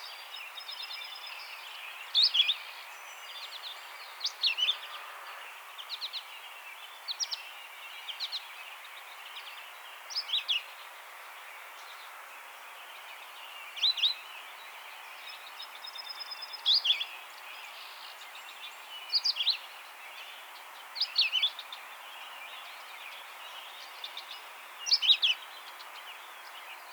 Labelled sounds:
Philadelphia Vireo (Vireo philadelphicus)
- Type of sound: song